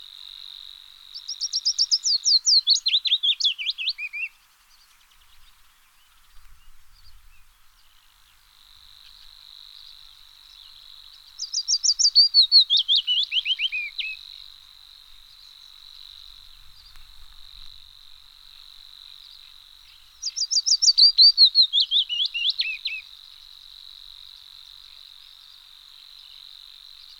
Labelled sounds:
Willow Warbler (Phylloscopus trochilus)
- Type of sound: song
- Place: Mścichy, Gmina Radziłów, grajewski, podlaskie, Poland
- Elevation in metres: 100
- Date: 2019-04-30 12:22